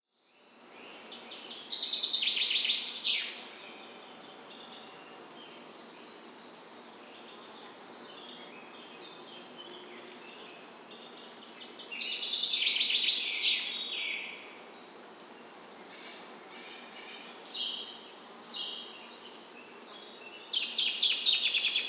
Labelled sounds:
Common Chaffinch (Fringilla coelebs)
- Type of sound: song
- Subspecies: transcaspia
- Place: Ziarat, Golestan Province, Iran
- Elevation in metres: 1200
- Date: 2022-04-27 08:55